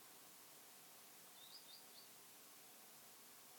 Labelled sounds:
Green Sandpiper (Tringa ochropus)
- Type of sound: nocturnal flight call
- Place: Nijmegen, Nijmegen, Gelderland, Netherlands
- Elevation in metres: 30
- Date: 2020-06-10 02:28